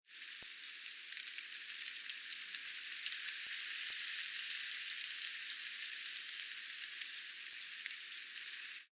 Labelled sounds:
Black-and-yellow Phainoptila (Phainoptila melanoxantha)
- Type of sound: call
- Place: Mirador de Quetzales, km70 Cerro de la Muerte, San José, Costa Rica
- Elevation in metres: 2750
- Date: 2010-03-18 09:05